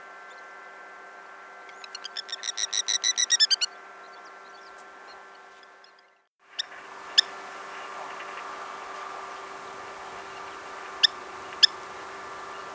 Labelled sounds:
Spur-winged Lapwing (Vanellus spinosus)
- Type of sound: call
- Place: Yotvata, Hevel Eilot, Southern District, Israel
- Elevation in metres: 70
- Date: 2016-04-11 14:06